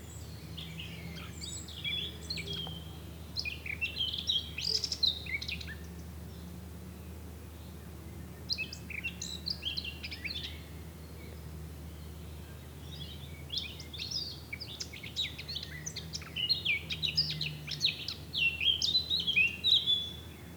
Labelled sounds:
Eurasian Blackcap (Sylvia atricapilla)
- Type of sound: song